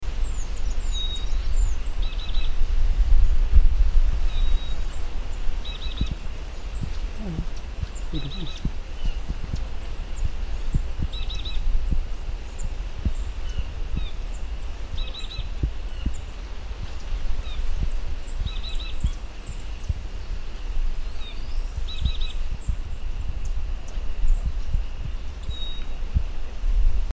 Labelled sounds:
Chestnut-breasted Chlorophonia (Chlorophonia pyrrhophrys)
- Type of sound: call
- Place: La Florida, Amazonas, Peru
- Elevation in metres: 3300
- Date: 2006-09-23 08:00
- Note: A male bird calling from the top of a tree, highly degraded forest, magnificent bird though!